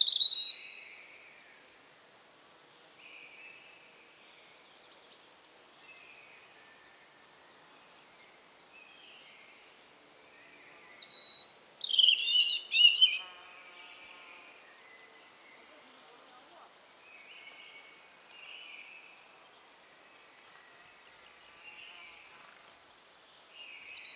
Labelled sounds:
European Robin (Erithacus rubecula)
- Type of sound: song